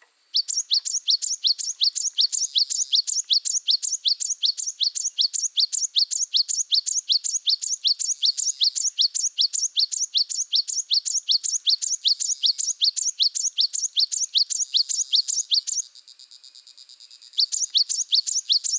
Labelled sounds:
Japanese Tit (Parus minor)
- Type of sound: song